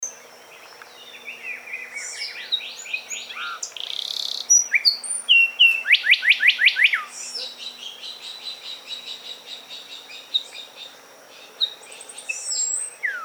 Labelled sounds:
Banded Wren (Thryophilus pleurostictus)
- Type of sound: song
- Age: adult
- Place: La Paz, Departamento de La Paz, Honduras
- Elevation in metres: 600
- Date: 2020-07-18 07:30
- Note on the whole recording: Grabado con Olympus LS-P4 conectada a un micrófono Sennheiser ME66/K6 y un windshield Auray WSS-2122 en el hotspot de ebird "Lagunas de oxidación"